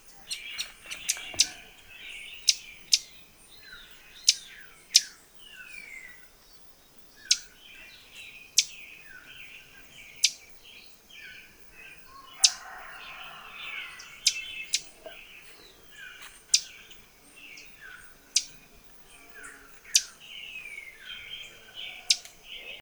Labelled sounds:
Paradise Tanager (Tangara chilensis)
- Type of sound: call